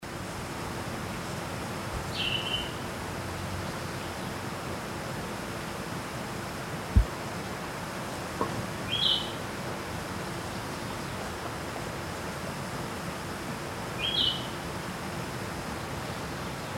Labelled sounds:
Andean Solitaire (Myadestes ralloides)
- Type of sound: song
- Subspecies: venezuelensis
- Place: Zamora-Chinchipe: Reserva Tapichalaca, near Q. Cristopher Parson, Ecuador
- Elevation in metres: 2100
- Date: 2004-02-03 17:35